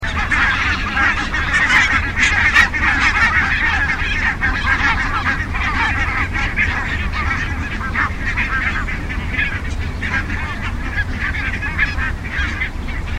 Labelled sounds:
Barnacle Goose (Branta leucopsis)
- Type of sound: call
- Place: island Schiermonnikoog, Netherlands
- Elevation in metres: 0
- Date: 2011-10-17